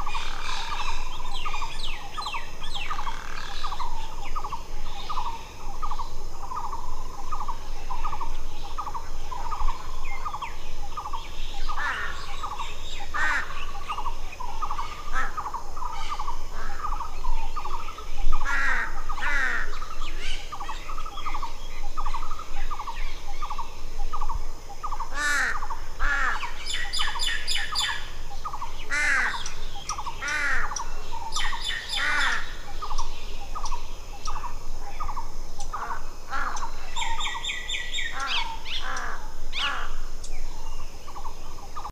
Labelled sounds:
Eastern Jungle Crow (Corvus levaillantii)
- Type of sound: call